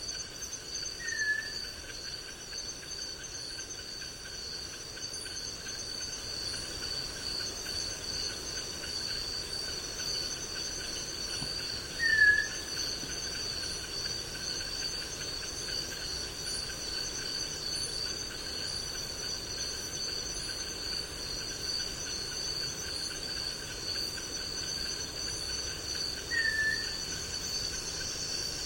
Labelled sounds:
Sangihe Scops Owl (Otus collari)
- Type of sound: song
- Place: Tamako, Kabupaten Kepulauan Sangihe, Sulawesi Utara, Indonesia
- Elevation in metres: 550
- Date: 2017-07-25 21:00